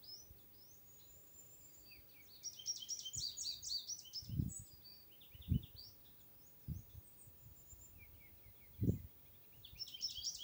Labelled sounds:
American Goldfinch (Spinus tristis)
- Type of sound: song